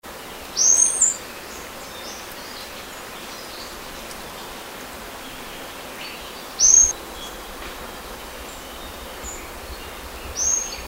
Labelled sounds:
Yellowish Flycatcher (Empidonax flavescens)
- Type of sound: call
- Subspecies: salvini
- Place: Los Tarrales, Guatemala
- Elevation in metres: 1200
- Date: 2013-03-08 08:00
- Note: In open forest cover next to the trail at about 2100m